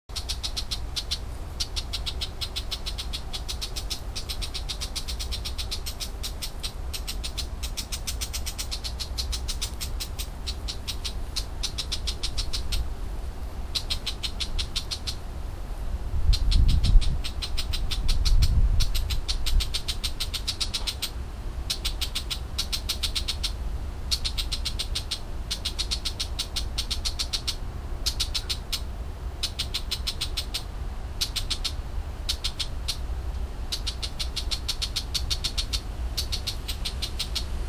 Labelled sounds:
Red-backed Shrike (Lanius collurio)
- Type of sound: alarm call
- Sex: female
- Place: Dahme-Spreewald (near Friedrichshof), Brandenburg, Germany
- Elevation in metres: 30
- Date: 2013-07-31 08:05